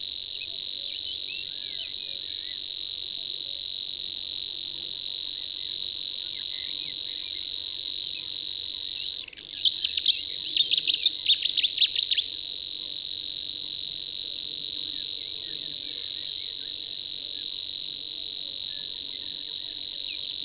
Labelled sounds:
Savi's Warbler (Locustella luscinioides)
- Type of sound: song